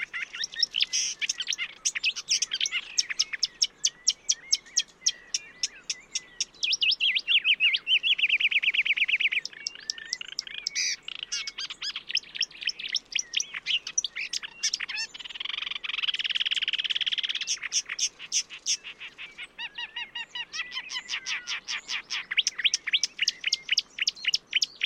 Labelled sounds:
Marsh Warbler (Acrocephalus palustris)
- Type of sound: song